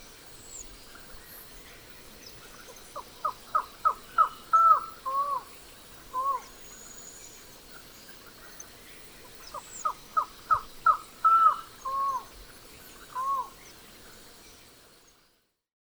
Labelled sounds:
Buckley's Forest Falcon (Micrastur buckleyi)
- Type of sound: song